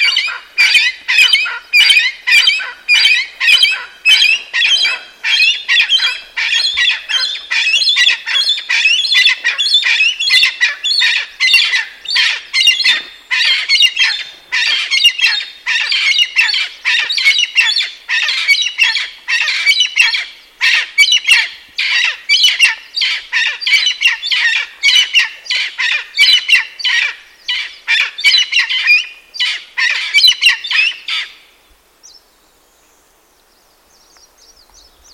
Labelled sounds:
Verreaux's Monal-Partridge (Tetraophasis obscurus)